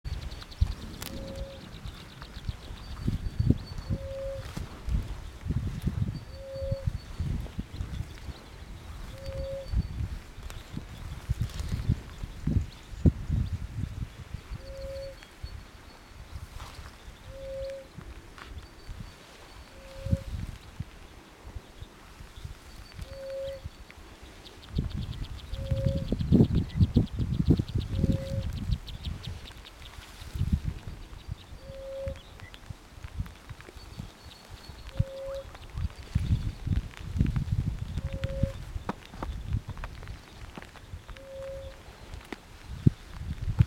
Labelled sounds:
Striped Flufftail (Sarothrura affinis)
- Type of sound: song
- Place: Golden Gate Highlands National Park, Free State, South Africa
- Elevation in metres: 2000
- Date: 2014-12-18 18:30
- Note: Audio track extracted from video from a DSLR camera; no modifications made. The flufftail is the low hooting, which gets slightly louder as I was walking closer to the bird. The flufftail was calling from a very slight drainage line with slightly taller grass in pristine highveld grassland, about 20 - 30 cm in height. The high-pitched ringing call is Wing-snapping Cisticola, and the ''chattering'' noise that can be heard at the beginning of the recording, and again at 00:24 - 00:29 is Yellow-breasted Pipit alarm call. The pipits had a nest with eggs about 20 - 30 meters away